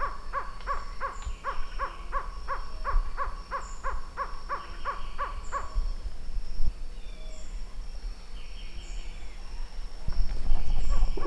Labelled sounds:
Slaty-tailed Trogon (Trogon massena)
- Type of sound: song